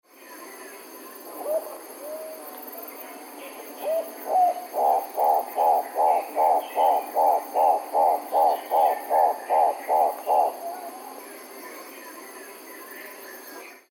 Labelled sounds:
Black-billed Turaco (Tauraco schuettii)
- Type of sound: song
- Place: Ruhija, Bwindi Impenetrable Forest, Kisoro, Western Region, Uganda
- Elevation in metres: 2400
- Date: 2015-02-26 14:32